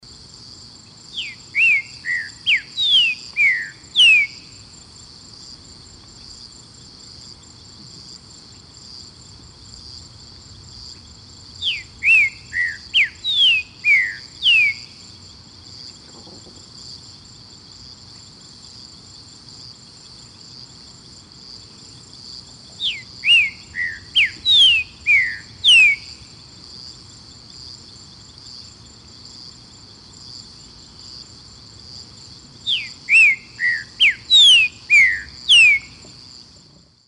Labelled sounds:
Green-winged Saltator (Saltator similis)
- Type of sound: song
- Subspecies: similis
- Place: Parque Nacional da Serra do Cipó, Minas Gerais State, Brazil
- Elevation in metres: 1200
- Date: 1999-12-15 16:38